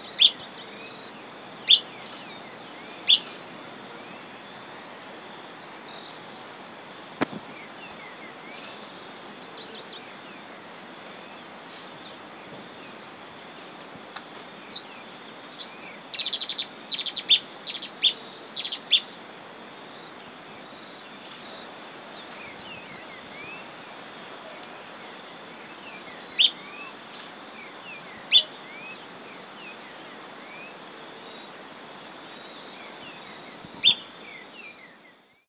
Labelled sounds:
Olive-chested Flycatcher (Myiophobus cryptoxanthus)